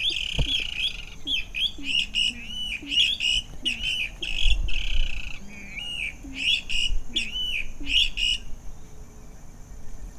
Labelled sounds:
Plumbeous Rail (Pardirallus sanguinolentus)